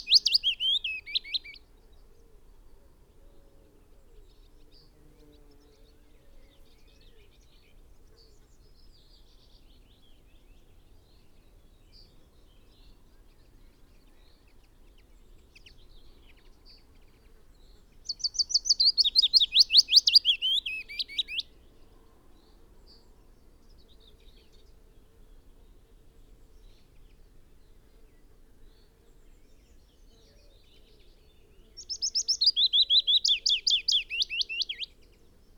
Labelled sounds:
Willow Warbler (Phylloscopus trochilus)